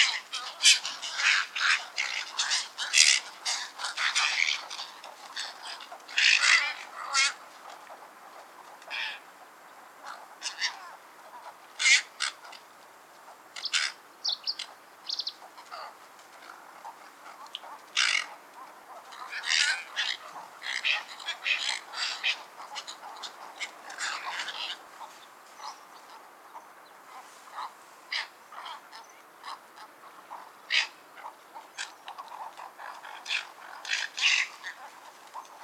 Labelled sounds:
Western Cattle Egret (Bubulcus ibis)
- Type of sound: call